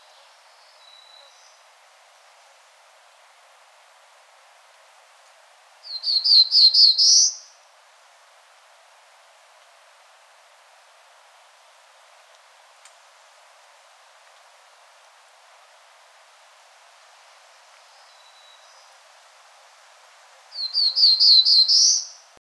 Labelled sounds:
Black-throated Blue Warbler (Setophaga caerulescens)
- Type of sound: song